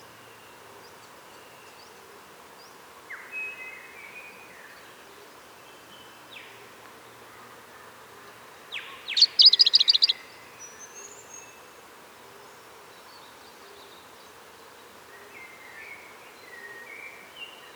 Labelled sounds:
Pink Robin (Petroica rodinogaster)
- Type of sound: song